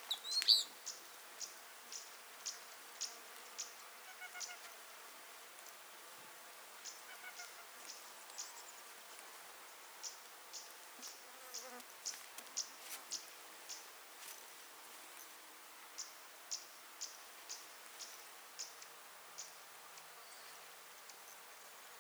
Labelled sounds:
White-winged Black Tyrant (Knipolegus aterrimus)
- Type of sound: song